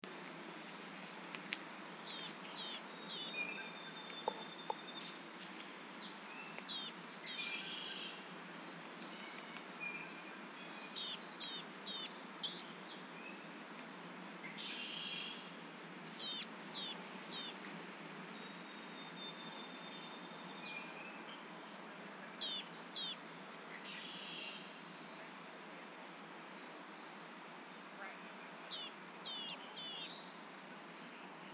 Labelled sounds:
Blue-grey Gnatcatcher (Polioptila caerulea)
- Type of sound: song
- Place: Elsen's Hill, DuPage County, Illinois, United States
- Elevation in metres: 240
- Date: 2018-05-02 08:32